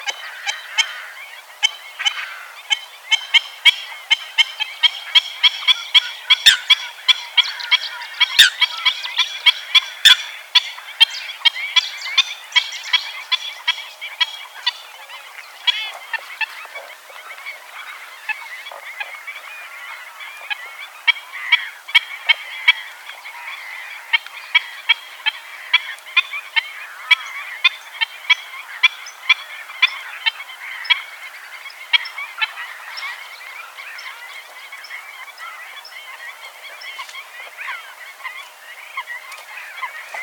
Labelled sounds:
Black-winged Stilt (Himantopus himantopus)
- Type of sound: alarm call, call
- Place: Vauvert, Gard, Languedoc-Roussillon, France
- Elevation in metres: 0
- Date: 2017-03-28 05:30
- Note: Calling from the ground